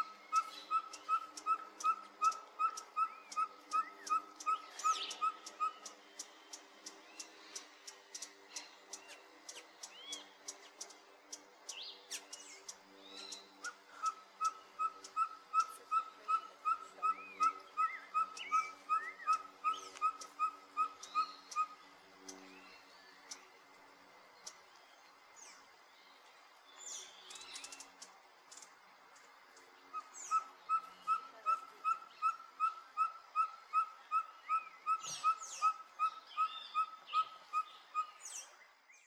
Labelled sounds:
Ferruginous Pygmy Owl (Glaucidium brasilianum)
- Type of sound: song